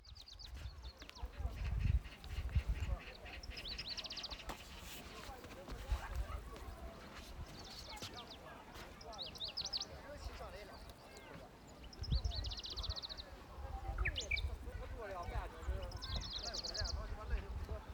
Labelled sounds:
Yellow-streaked Warbler (Phylloscopus armandii)
- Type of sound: song
- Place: Tuoliang Scenic Spot, China
- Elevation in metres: 1800
- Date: 2022-07-14 12:19